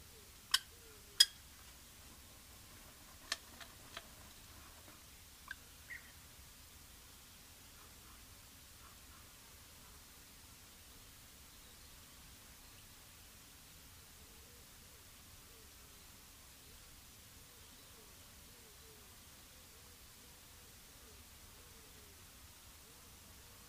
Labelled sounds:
Common Kestrel (Falco tinnunculus)